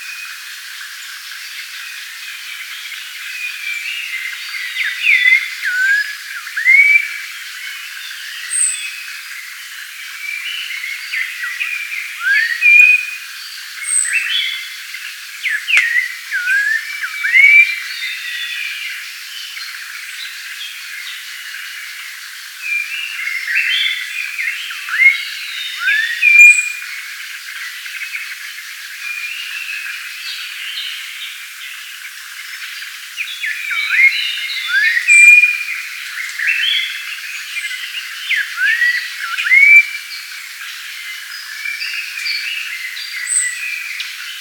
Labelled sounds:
Tanzanian Illadopsis (Illadopsis distans)
- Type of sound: song